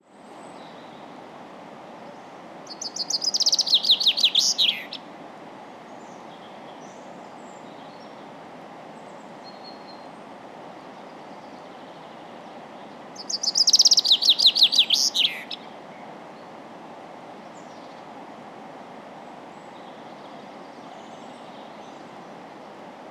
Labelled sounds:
Common Chaffinch (Fringilla coelebs)
- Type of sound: song
- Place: Baggböle, Umeå, Västerbottens län, Sweden
- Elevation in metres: 10
- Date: 2017-04-08 07:30